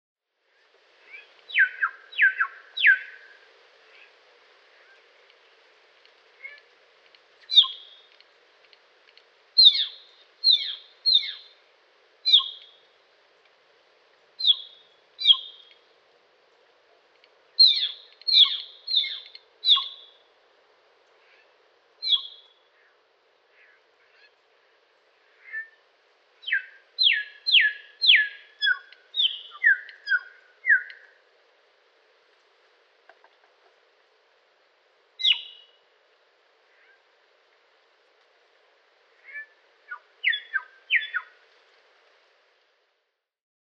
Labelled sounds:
Sri Lanka Hill Myna (Gracula ptilogenys)